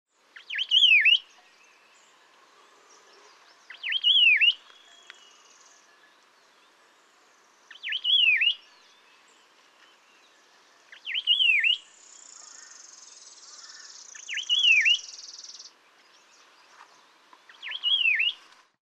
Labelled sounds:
Black-faced Laughingthrush (Trochalopteron affine)